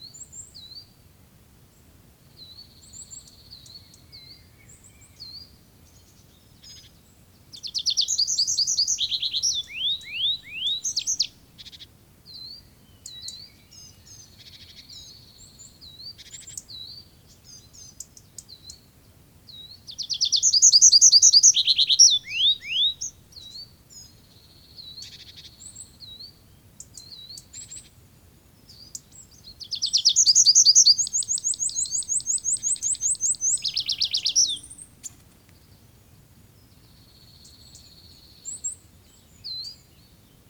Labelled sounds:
Tree Pipit (Anthus trivialis)
- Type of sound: song